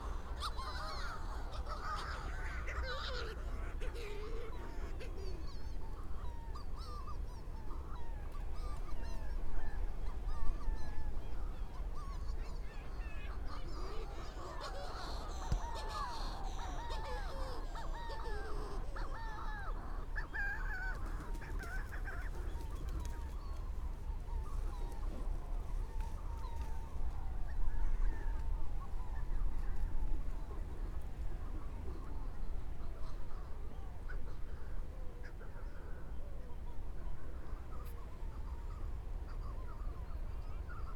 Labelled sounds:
Manx Shearwater (Puffinus puffinus)
- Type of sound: call
- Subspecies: puffinus
- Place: Marloes and St. Brides, Pembrokeshire, Wales, United Kingdom
- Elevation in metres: 30
- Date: 2016-05-20 23:36